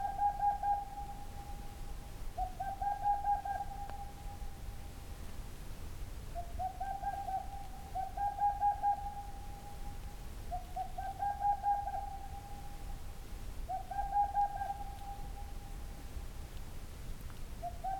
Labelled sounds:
Boreal Owl (Aegolius funereus)
- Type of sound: song